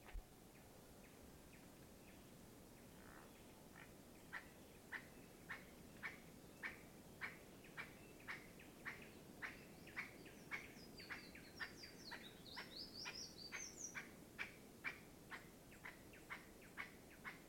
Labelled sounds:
White-throated Toucanet (Aulacorhynchus albivitta)
- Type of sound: song